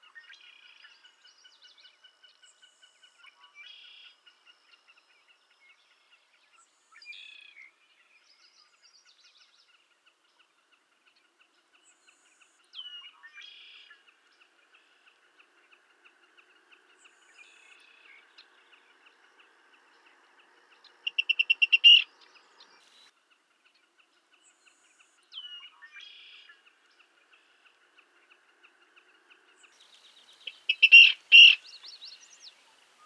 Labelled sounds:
Virginia Rail (Rallus limicola)
- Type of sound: call